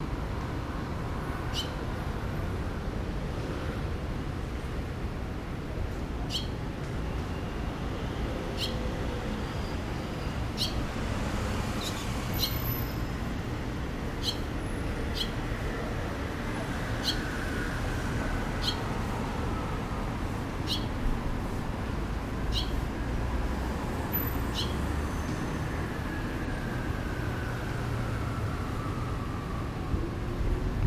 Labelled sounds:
Barn Swallow (Hirundo rustica)
- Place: Zhongzheng District (near Taipei), Taipei City, Taiwan
- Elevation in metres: 0
- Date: 2022-06-30 19:19